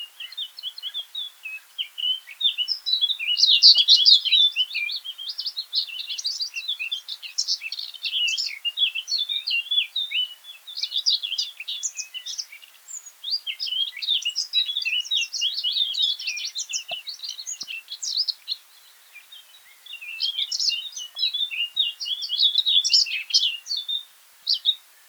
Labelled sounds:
Common Whitethroat (Curruca communis)
- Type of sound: song
- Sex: male
- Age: adult
- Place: Gmina Stary Sącz (near Stary Sącz), nowosądecki, Małopolskie, Poland
- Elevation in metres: 300
- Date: 2020-06-13 06:30